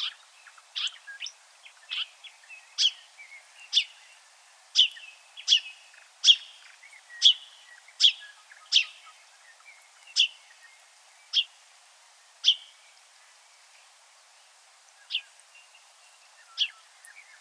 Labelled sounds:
Marsh Warbler (Acrocephalus palustris)
- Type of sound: song